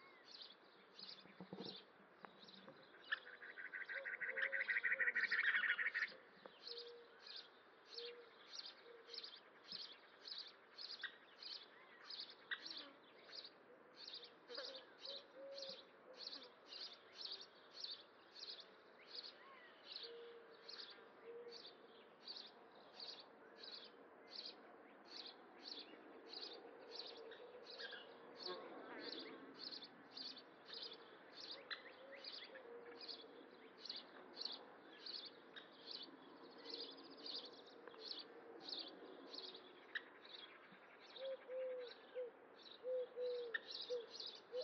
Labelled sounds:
Eurasian Collared Dove (Streptopelia decaocto)